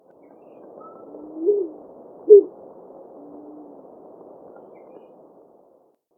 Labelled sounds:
Scaled Pigeon (Patagioenas speciosa)
- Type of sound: song
- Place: Bosque El Algarrobo, Vereda San Pedro, Tamara, Casanare, Colombia
- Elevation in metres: 560
- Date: 2015-03-21 06:15